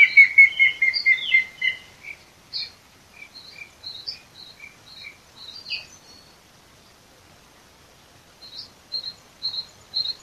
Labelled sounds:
Grey-headed Woodpecker (Picus canus)
- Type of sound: song